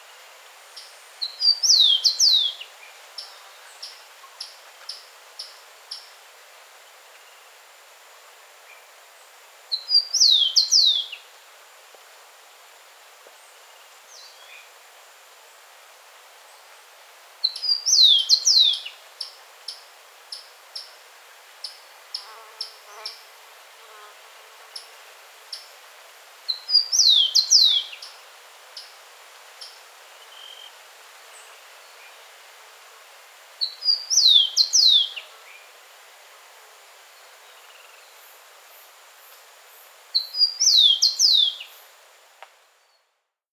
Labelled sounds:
Rufous-collared Sparrow (Zonotrichia capensis)
- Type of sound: song
- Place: Wild Sumaco, Napo, Ecuador
- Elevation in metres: 1200
- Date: 2017-10-18 09:30